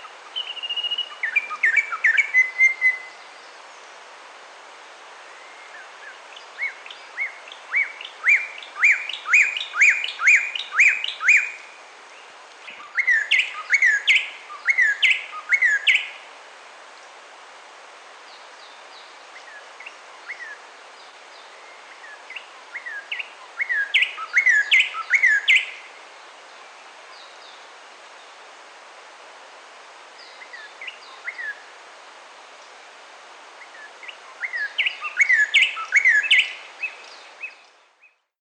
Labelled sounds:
White-browed Robin-Chat (Cossypha heuglini)
- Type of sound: song